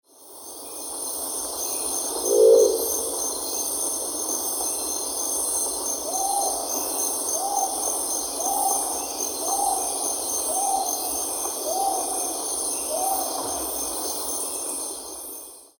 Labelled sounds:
Crested Owl (Lophostrix cristata)
- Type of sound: call, song
- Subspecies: wedeli
- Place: Esmeraldas: Playa de Oro, foothill zone ca. 7 km E of village, Río Santiago, Ecuador
- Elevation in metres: 200
- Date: 1999-10-22